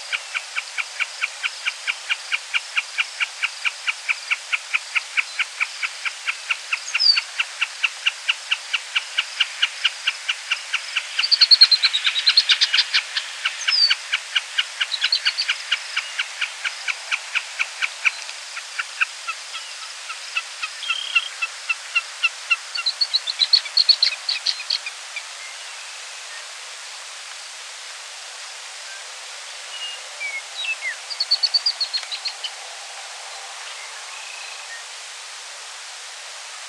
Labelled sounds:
Wilson's Snipe (Gallinago delicata)
- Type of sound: song